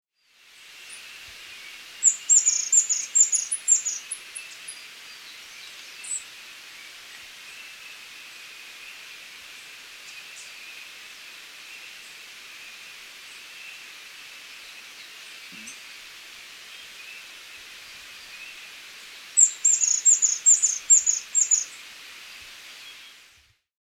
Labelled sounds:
Black-capped Tyrannulet (Phyllomyias nigrocapillus)
- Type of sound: song
- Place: Jardin, Antioquia, Colombia
- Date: 2011-02-06 09:00